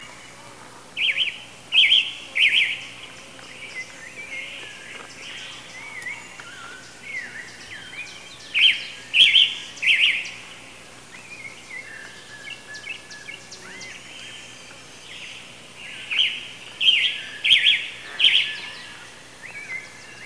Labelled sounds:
Flame-colored Tanager (Piranga bidentata)
- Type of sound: song
- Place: Cola de Caballo area, Nuevo Leon, Mexico
- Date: 2000-05-29 10:00
- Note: ID certainty 100%. (Archiv. tape 101 side A track 42 seq. B)